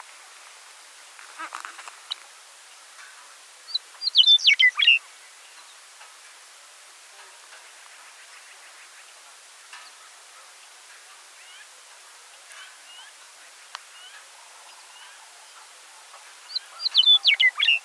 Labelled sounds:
Western Meadowlark (Sturnella neglecta)